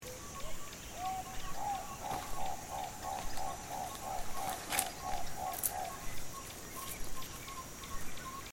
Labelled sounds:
Guinea Turaco (Tauraco persa)
- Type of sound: song
- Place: Mbam et Djerem National Park, main forest transect, ecotone savanna-forest, Cameroon
- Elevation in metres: 800
- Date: 2019-03-06 08:00
- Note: same males as XC468031. But 10 minutes later